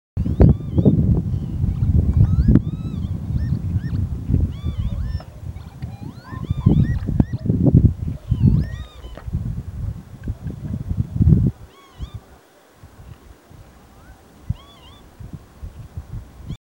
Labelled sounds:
Northern Lapwing (Vanellus vanellus)
- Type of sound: song
- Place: Drăgășani, Municipiul Drăgășani, Județul Vâlcea, Romania
- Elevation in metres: 160
- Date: 2015-03-12 18:00